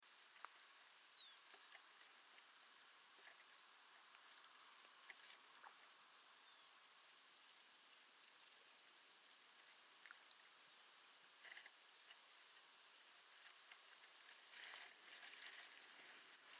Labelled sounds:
Savannah Sparrow (Passerculus sandwichensis)
- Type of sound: call
- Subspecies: rostratus
- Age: adult, juvenile
- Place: Tidal Channel and salt works N of El Golfo de Santa Clara, Sonora, Mexico
- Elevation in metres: 0
- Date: 2021-05-16 11:30
- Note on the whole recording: call notes from an apparent family group of four; the species readily crosses the wide tidal channel to feed, but seems to sing only near immediate nesting territories (no foraging territories), which are all on the other side of the channel, i.e., they probably can't breed where land-based predators could easily reach them; these are call notes from this family group, but now facing into the wind at times; a little cosmetic editing of wav to remove a few very short, ugly noises; interval shortened at 1:03 to add call notes from single bird a meter up on a bush in salt grass, a harder tuck than the prior tseets